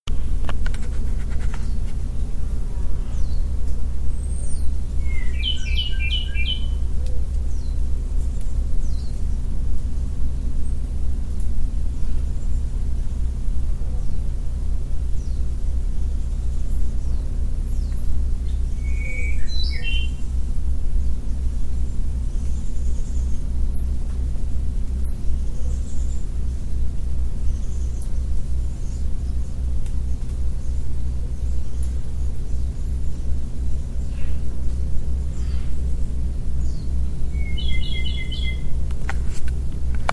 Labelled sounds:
Ryukyu Robin (Larvivora komadori)
- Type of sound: song
- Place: Santoro Pass Amami Island, Japan
- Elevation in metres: 150
- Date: 2014-05-31 18:00